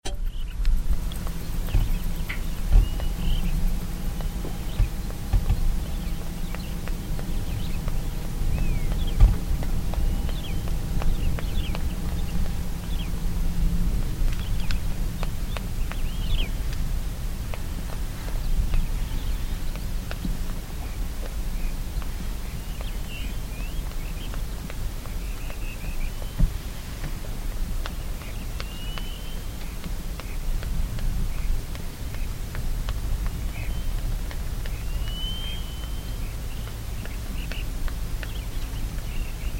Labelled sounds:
Eastern Clapper Lark (Mirafra fasciolata)
- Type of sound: call
- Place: Graaff-Reinet, Western District, Eastern Cape, South Africa
- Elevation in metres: 800
- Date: 2015-11-07 10:30
- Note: Bird was hovering with intermittent wing beat( Longclaw like) headed into breeze and giving twittering sounds and a slow wing clap